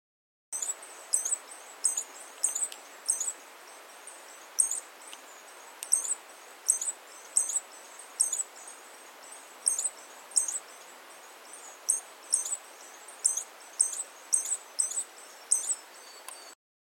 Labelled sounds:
Purple-crowned Plovercrest (Stephanoxis loddigesii)
- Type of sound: song
- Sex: male
- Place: Bom Jardim da Serra, Santa Catarina, Brazil
- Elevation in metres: 1300
- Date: 2012-10-14 11:00